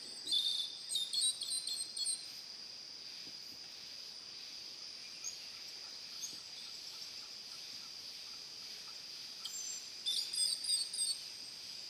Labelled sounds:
Blacksmith Thrush (Turdus subalaris)
- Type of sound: song
- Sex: female
- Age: adult
- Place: Taquaral de Goiás, Taquaral de Goiás, Goiás, Brazil
- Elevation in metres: 750
- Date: 2023-10-01 6:33
- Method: in the hand